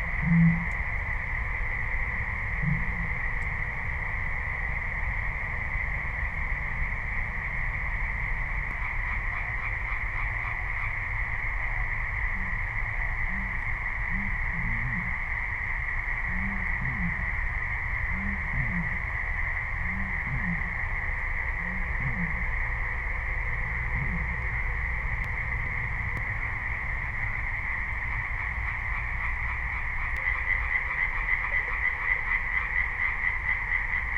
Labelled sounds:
Eurasian Bittern (Botaurus stellaris)